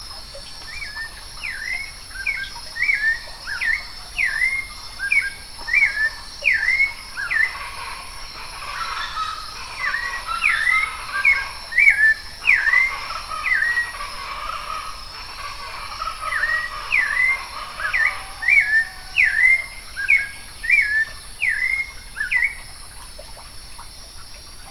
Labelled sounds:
Spectacled Thrush (Turdus nudigenis)
- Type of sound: song
- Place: Casa Maria, Carabobo, Venezuela
- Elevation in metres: 700
- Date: 2003-07-22 05:45
- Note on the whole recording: ID certainty 80%. (Archiv. tape 171 side A track 1 seq. A)